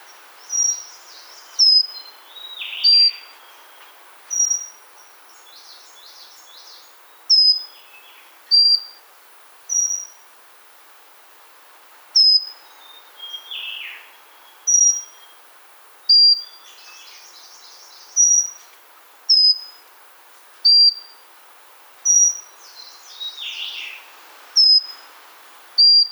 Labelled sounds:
Pygmy Cupwing (Pnoepyga pusilla)
- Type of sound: song